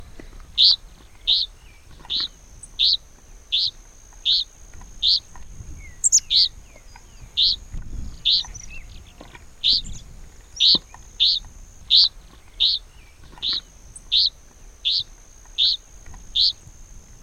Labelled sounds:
White-rumped Swallow (Tachycineta leucorrhoa)
- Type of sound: call
- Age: adult
- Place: Madre de Deus de Minas, Madre de Deus de Minas, Minas Gerais, Brazil
- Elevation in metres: 1000
- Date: 2020-11-22 09:57